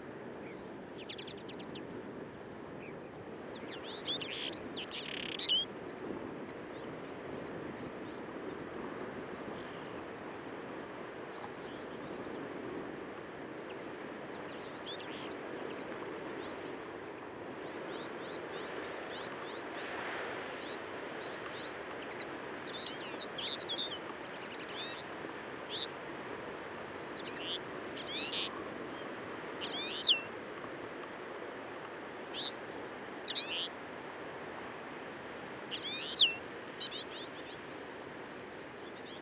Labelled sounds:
Twite (Linaria flavirostris)